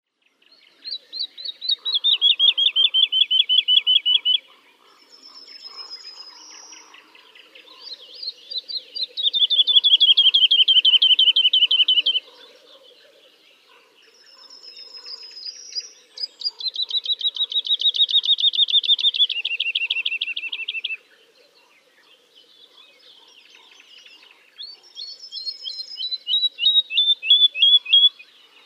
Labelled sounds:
Woodlark (Lullula arborea)
- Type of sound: song
- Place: Puska, Adazu poligons, Latvia
- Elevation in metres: 10
- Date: 2013-05-19 06:00